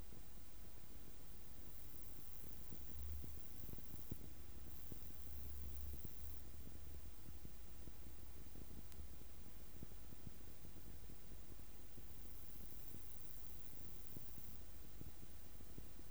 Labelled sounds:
Whitish Meadow Katydid (Conocephalus albescens)
- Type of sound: calling song
- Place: New South Wales, Sydney, Australia
- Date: 1983-01-17